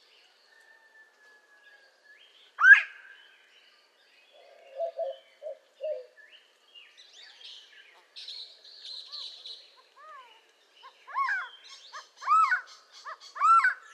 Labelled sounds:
Elegant Quail (Callipepla douglasii)